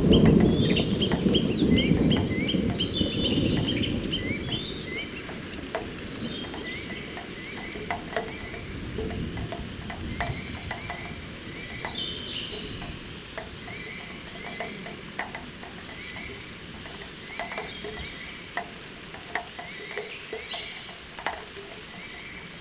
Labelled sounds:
White-throated Thrush (Turdus assimilis)
- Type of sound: song